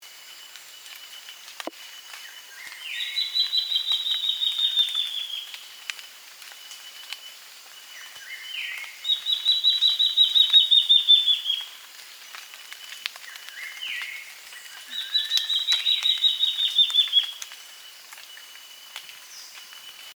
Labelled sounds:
Black-faced Antbird (Myrmoborus myotherinus)
- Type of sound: song
- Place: Serra Nova, Cristalino Jungle Lodge, Mato Grosso, Brazil
- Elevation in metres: 340
- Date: 2018-10-10 07:30